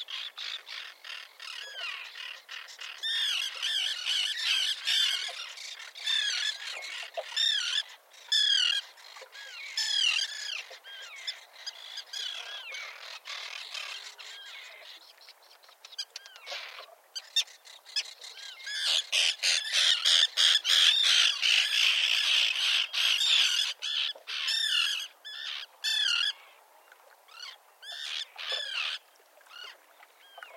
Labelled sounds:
Common Tern (Sterna hirundo)